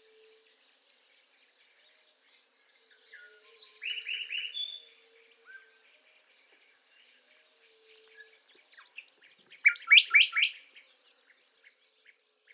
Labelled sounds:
Sinaloa Wren (Thryophilus sinaloa)
- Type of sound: song